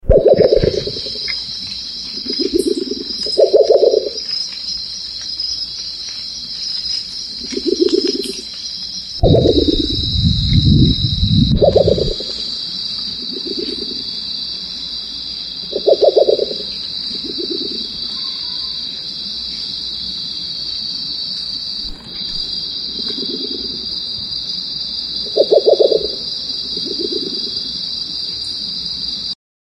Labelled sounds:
Tawny-browed Owl (Pulsatrix koeniswaldiana)
- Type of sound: song
- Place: Reserva Ecológica de Guapiaçu, RJ, Brazil
- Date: 2006-06-26 20:30